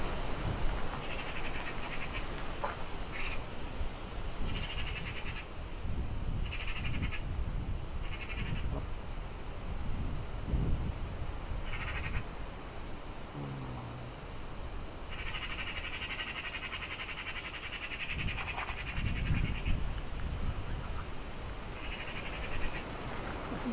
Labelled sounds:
Eurasian Magpie (Pica pica)
- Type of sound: alarm call, call
- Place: Ham Wall RSPB, Somerset, England, United Kingdom
- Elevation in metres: 0
- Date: 2021-10-03 11:41